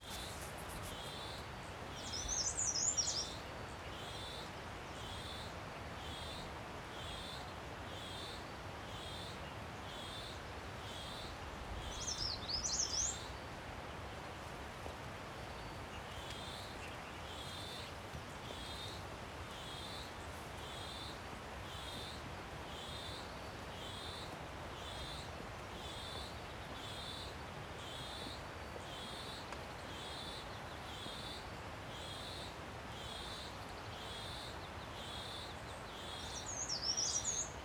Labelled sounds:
Kloss's Leaf Warbler (Phylloscopus ogilviegranti)
- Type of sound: song
- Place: Longwozi, Chengdu, Sichuan, China
- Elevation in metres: 1200
- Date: 2022-06-05 13:49